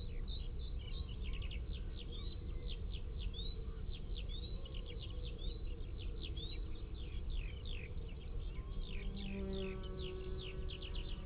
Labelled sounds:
Eurasian Skylark (Alauda arvensis)
- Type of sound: song